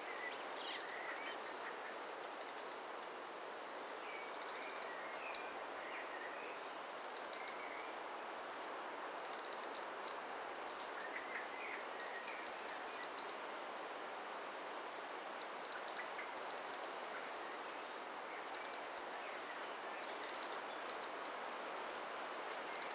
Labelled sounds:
European Robin (Erithacus rubecula)
- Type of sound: alarm call